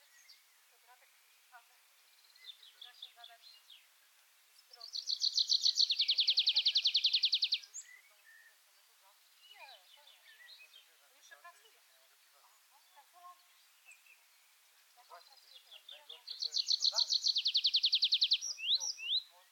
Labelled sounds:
Tree Pipit (Anthus trivialis)
- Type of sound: song